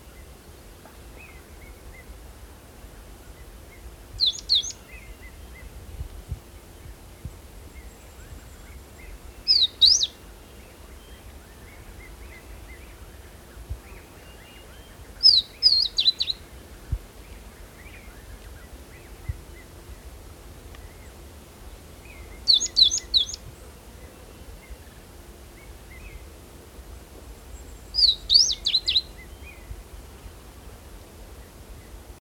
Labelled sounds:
Yellow-breasted Brushfinch (Atlapetes latinuchus)
- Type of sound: song